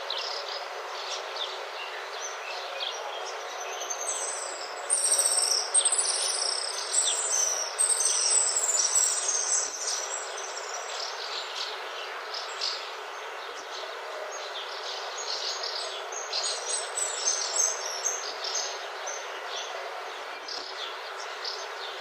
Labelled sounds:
Little Swift (Apus affinis)
- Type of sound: flight call